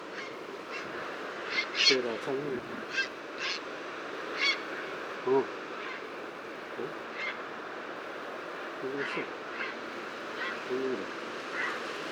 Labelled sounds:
Grey Heron (Ardea cinerea)
- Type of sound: call
- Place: Dongyin Nursery, Taiwan
- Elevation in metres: 20
- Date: 2020-04-13 18:00